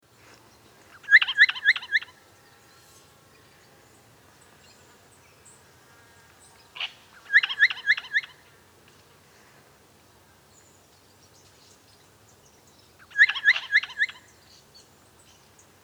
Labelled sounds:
Green Rosella (Platycercus caledonicus)
- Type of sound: call, song
- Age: adult
- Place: Bakers Beach, Tasmania, Australia
- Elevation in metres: 10
- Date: 2020-06-29 10:00
- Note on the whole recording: Bird unseen but pretty certain it is this species